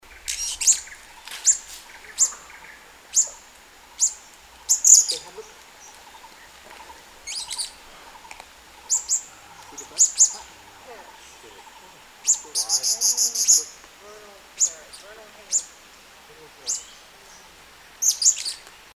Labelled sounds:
Vernal Hanging Parrot (Loriculus vernalis)
- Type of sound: song
- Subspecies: vernalis
- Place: Kaeng Krachan National Park, Ban Krang, KM 15-18, Phetchaburi, Thailand
- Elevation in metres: 350
- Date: 2012-01-24